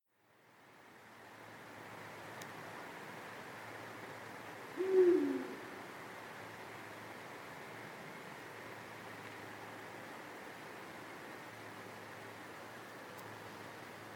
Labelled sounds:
Eurasian Eagle-Owl (Bubo bubo)
- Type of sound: song
- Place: Lunteren, Ede, Gelderland, Netherlands
- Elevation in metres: 20
- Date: 2022-10-12 20:00